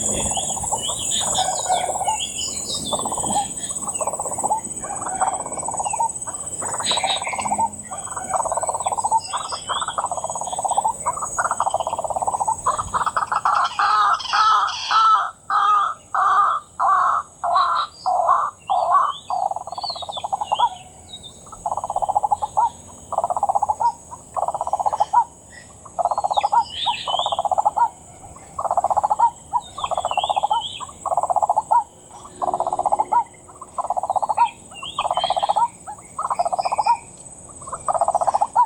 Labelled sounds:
White-breasted Waterhen (Amaurornis phoenicurus)
- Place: Peninsular Malaysia (near Kajang), Selangor, Malaysia
- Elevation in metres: 50
- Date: 2022-03-09 18:45